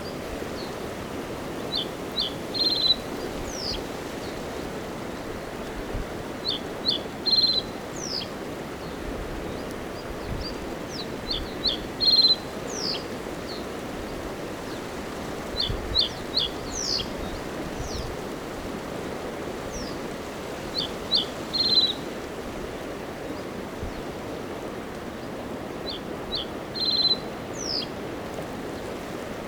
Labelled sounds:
Common Reed Bunting (Emberiza schoeniclus)
- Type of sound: song